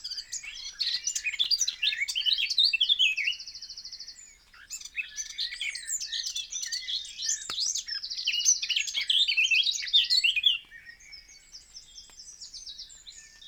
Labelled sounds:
Eurasian Blackcap (Sylvia atricapilla)
- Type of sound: song